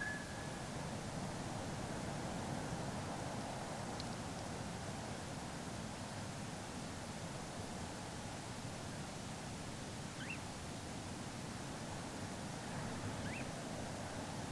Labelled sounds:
Eurasian Curlew (Numenius arquata)
- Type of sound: nocturnal flight call